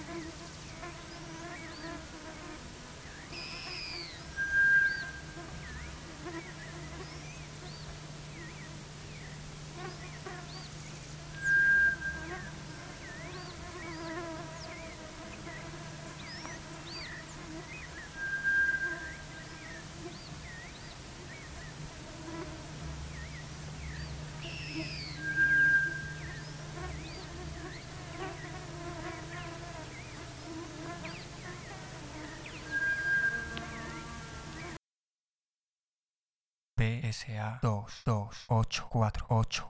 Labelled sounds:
Cinereous Tinamou (Crypturellus cinereus)
- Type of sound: song